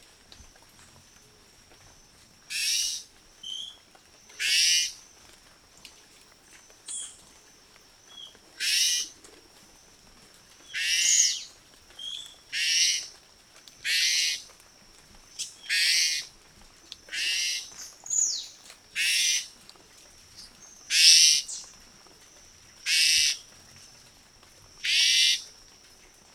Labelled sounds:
Varied Solitaire (Myadestes coloratus)
- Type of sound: call